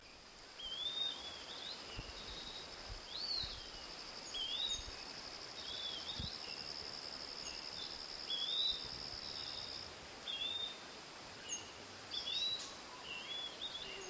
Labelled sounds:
Eastern Wood Pewee (Contopus virens)
- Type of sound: song
- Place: El Gobiado., Nicaragua
- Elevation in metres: 1200
- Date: 2016-10-04 08:00